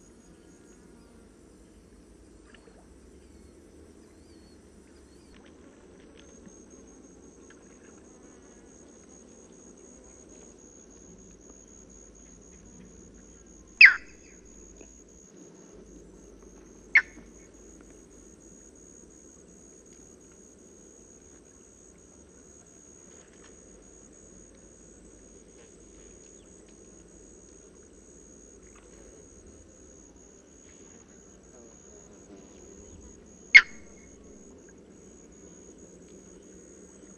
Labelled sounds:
Green Heron (Butorides virescens)
- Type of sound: call